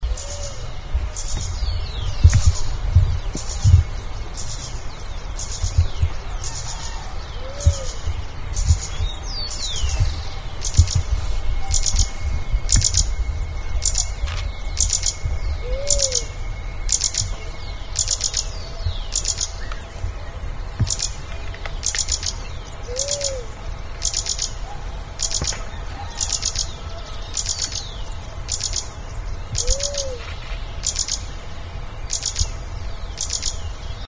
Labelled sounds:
Lesser Violetear (Colibri cyanotus)
- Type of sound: song
- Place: San Bernardo (Cundinamarca), Colombia
- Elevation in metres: 2500
- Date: 2008-08-03 07:05